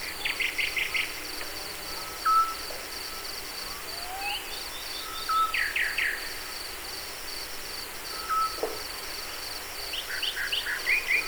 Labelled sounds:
Eurasian Scops Owl (Otus scops)
- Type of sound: song